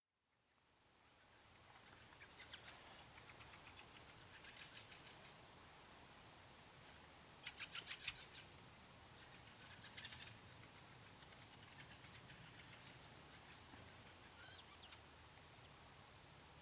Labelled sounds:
Fieldfare (Turdus pilaris)
- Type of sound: call
- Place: Montagna dei Fiori, AP, Italy
- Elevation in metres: 1100
- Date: 2020-01-25 12:00